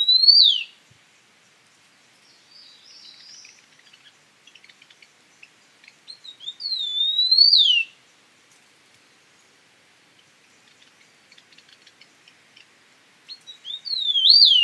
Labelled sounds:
Sunda Bush Warbler (Horornis vulcanius)
- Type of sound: song